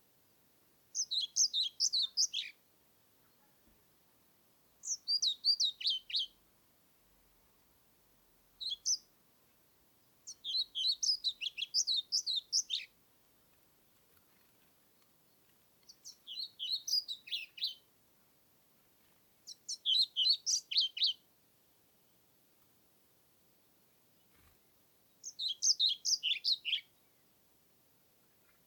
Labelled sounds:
European Pied Flycatcher (Ficedula hypoleuca)
- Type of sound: song